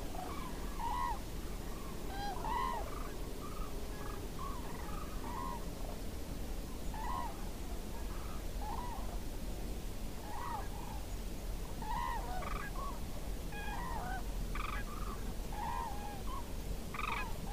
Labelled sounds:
Common Crane (Grus grus)
- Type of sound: flight call